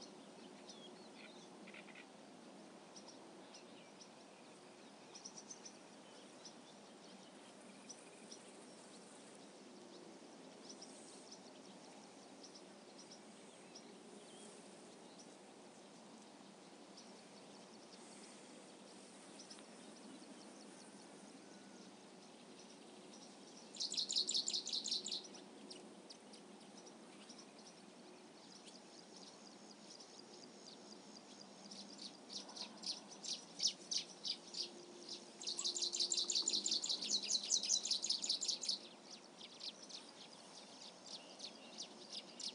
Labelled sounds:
Dead Sea Sparrow (Passer moabiticus)
- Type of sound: song